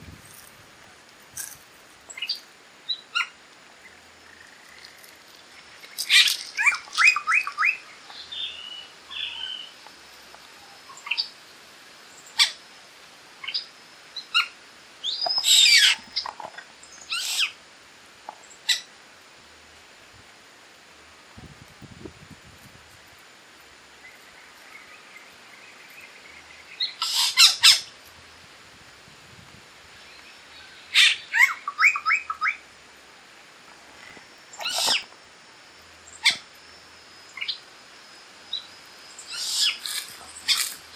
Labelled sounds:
Yellow-rumped Cacique (Cacicus cela)
- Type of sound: song